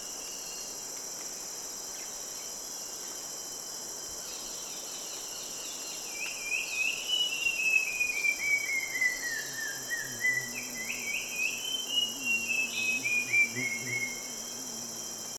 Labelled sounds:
Rufous-crowned Babbler (Malacopteron magnum)
- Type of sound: song